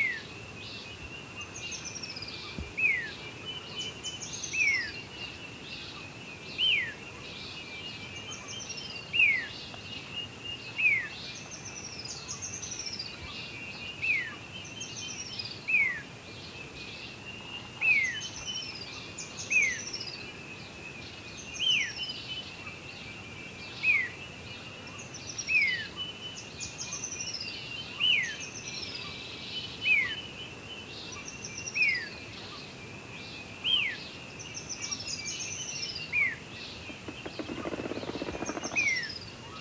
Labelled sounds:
Santa Marta Bush Tyrant (Myiotheretes pernix)
- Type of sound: dawn song